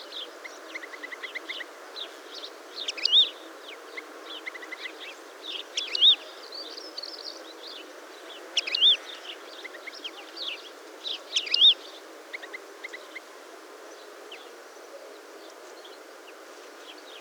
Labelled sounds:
Woodlark (Lullula arborea)
- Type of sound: flight call